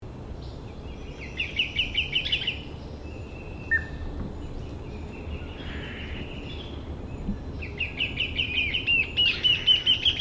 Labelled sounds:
Dusky Antbird (Cercomacroides tyrannina)
- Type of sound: song
- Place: Parque Metropolitano, Panama
- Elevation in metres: 150
- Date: 2006-12-31 10:00